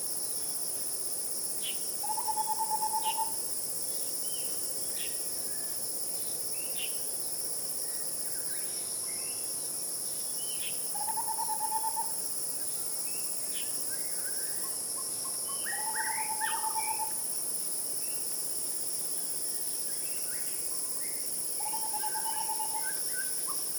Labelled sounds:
Taiwan Scimitar Babbler (Pomatorhinus musicus)